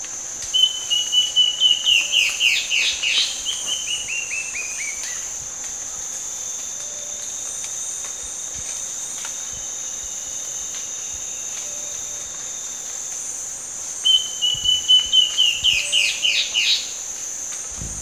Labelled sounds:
Imeri Warbling Antbird (Hypocnemis flavescens)
- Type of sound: song
- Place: Junglaven area, Amazonas, Venezuela
- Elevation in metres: 100
- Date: 1993-11-01
- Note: ID certainty 100%. (Archiv. tape 5 side A track 50 seq. A)